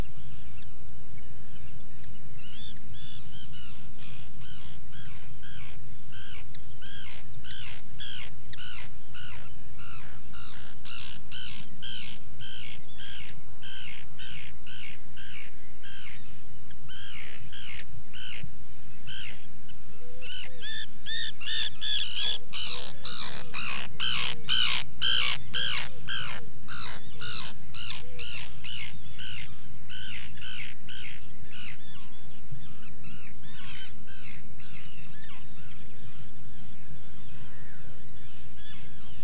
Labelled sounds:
Common Tern (Sterna hirundo)
- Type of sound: flight call
- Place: Carne, Wexford, County Wexford, Ireland
- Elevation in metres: 0
- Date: 2022-07-21 07:30